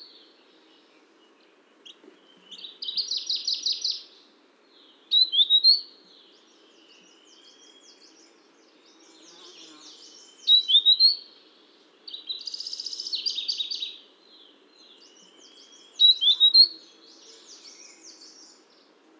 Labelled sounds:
Grey-headed Canary-flycatcher (Culicicapa ceylonensis)
- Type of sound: song